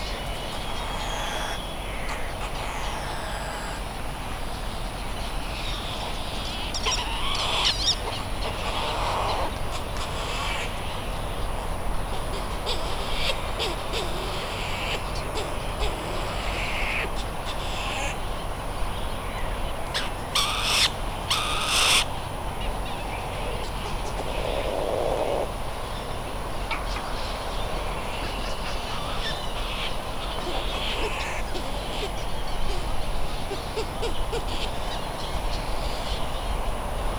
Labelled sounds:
Bonin Petrel (Pterodroma hypoleuca)